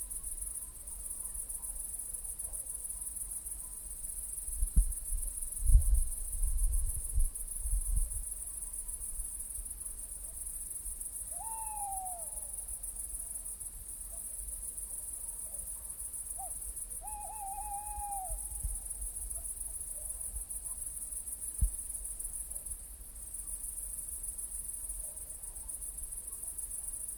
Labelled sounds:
Tawny Owl (Strix aluco)
- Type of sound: song